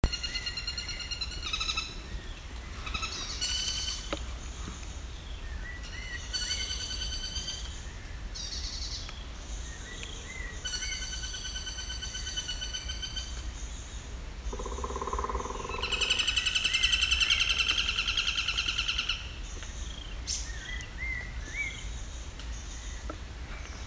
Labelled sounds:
Greater Flameback (Chrysocolaptes guttacristatus)
- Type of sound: call, drumming, song
- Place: Kaeng Krachan National Park, Ban Krang, KM 15-18, Phetchaburi, Thailand
- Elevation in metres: 320
- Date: 2019-01-08 07:30